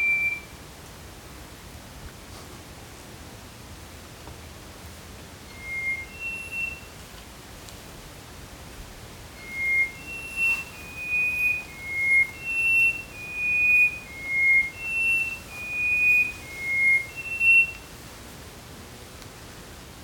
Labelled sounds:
Chestnut-breasted Wren (Cyphorhinus thoracicus)
- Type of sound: song